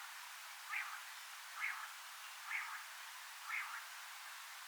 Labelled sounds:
Common Quail (Coturnix coturnix)
- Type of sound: call, nocturnal flight call
- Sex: male
- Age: adult
- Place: Tombeek Kerkstraat (near Overijse), Vlaams-Brabant, Vlaanderen, Belgium
- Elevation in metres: 50
- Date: 2021-05-29 23:15